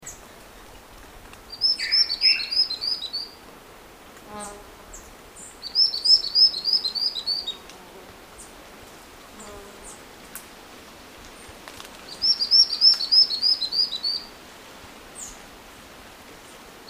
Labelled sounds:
White-bibbed Antbird (Myrmoderus loricatus)
- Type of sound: song
- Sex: male
- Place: Caraça Sanctuary Private Reserve, Catas Altas, Minas Gerais, Brazil
- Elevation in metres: 1300
- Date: 2015-08-08 14:30